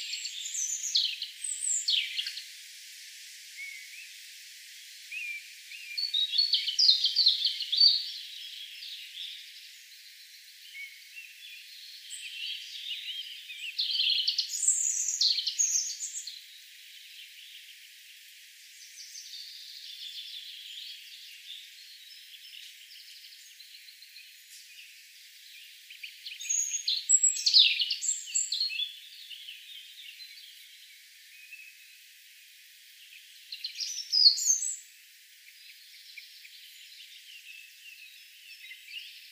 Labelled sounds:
European Robin (Erithacus rubecula)
- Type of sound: song